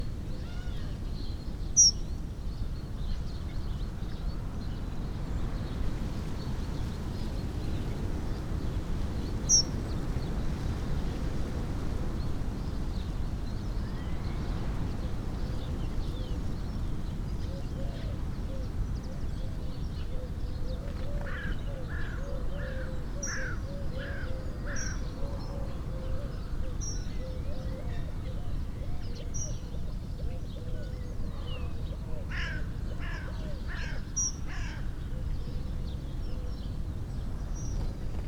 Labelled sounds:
Dunnock (Prunella modularis)
- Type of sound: call
- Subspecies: occidentalis
- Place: Ryedale District, (near Helperthorpe) North Yorkshire, England, United Kingdom
- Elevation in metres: 80
- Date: 2022-01-02 07:51